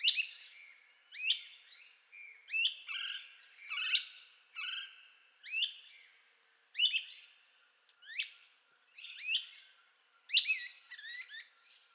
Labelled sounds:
Nutting's Flycatcher (Myiarchus nuttingi)
- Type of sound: dawn song